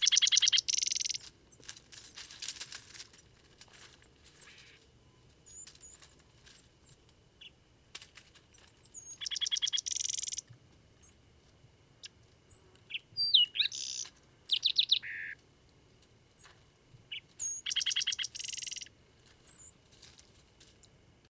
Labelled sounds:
Green-tailed Towhee (Pipilo chlorurus)
- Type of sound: song